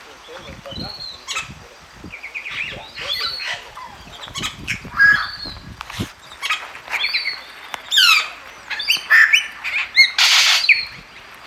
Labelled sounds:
Yellow-rumped Cacique (Cacicus cela)
- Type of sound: call
- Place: Sacha Lodge, Sucumbios, Ecuador
- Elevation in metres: 240
- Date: 2019-01-22 12:55
- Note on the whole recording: Several active nests were just above my position. Six adults were in the area. Tropical rain forest